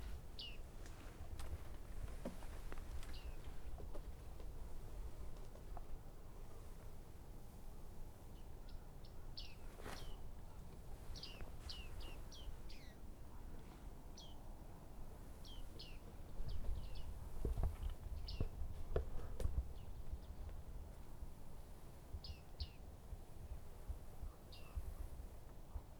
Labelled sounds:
Bearded Reedling (Panurus biarmicus)
- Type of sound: call
- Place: Hjälstaviken, Enköping, Sweden
- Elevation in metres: 0
- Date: 2020-01-24 10:30
- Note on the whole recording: Extensive stand of common reed